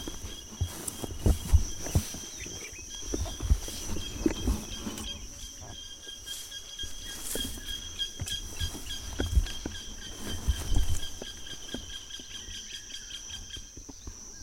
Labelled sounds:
Nubian Woodpecker (Campethera nubica)
- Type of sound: call
- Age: adult
- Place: Nyabushozi (near Village), Kiruhura, Western Region, Uganda
- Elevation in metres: 1300
- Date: 2005-11-17 10:00
- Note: No modification. A pair were seen in wooded savannah within Lake Mburo NP, but no exact coordinates